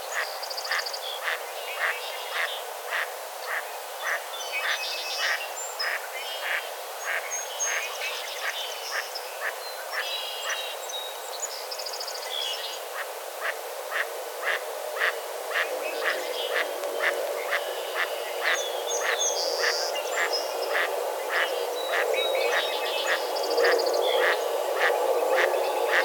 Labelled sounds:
Mallard (Anas platyrhynchos)
- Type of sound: call